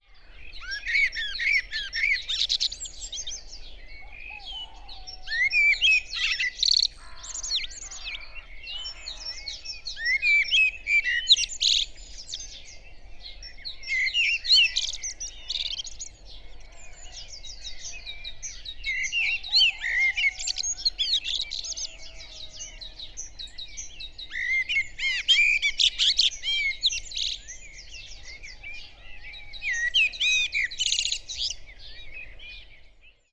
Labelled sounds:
Common Blackbird (Turdus merula)
- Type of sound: song
- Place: Messinia (near Peroulia), Peloponnese, Peloponnisos Dytiki Ellada ke Ionio, Greece
- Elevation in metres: 40
- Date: 2019-04-01 07:00